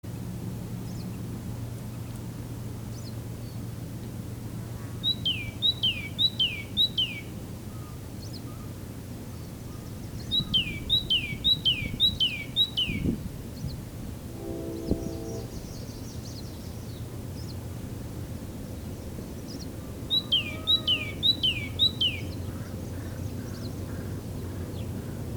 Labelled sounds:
Great Tit (Parus major)
- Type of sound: call, song
- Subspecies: bokharensis
- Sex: male
- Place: Shieli District, Kyzylorda Province, Kazakhstan
- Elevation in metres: 140
- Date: 2014-05-02 07:00